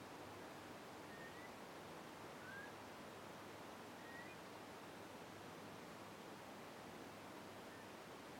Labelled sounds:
Eurasian Curlew (Numenius arquata)
- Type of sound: nocturnal flight call
- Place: Great Britain (near Bangor), Gwynedd, Wales, United Kingdom
- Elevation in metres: 60
- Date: 2021-04-18 01:30